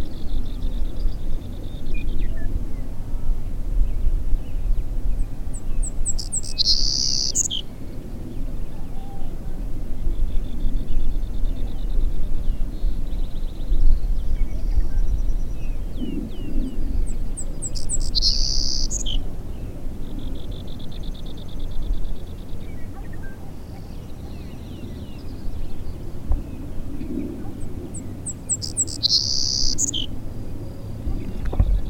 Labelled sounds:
Savannah Sparrow (Passerculus sandwichensis)
- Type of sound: song